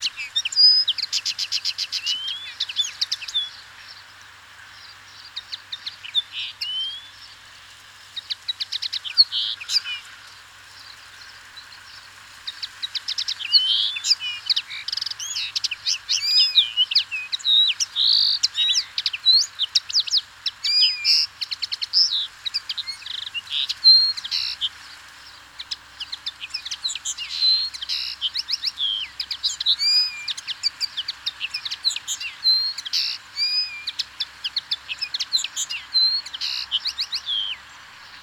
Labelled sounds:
Common Linnet (Linaria cannabina)
- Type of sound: song
- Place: Ibos, Hautes-Pyrénées, Occitanie, France
- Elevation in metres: 320
- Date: 2019-04-15 14:00